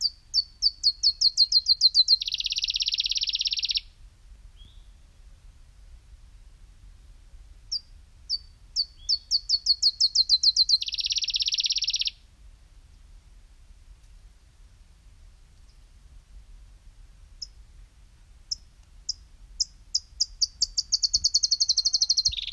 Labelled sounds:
Knysna Warbler (Bradypterus sylvaticus)
- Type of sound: song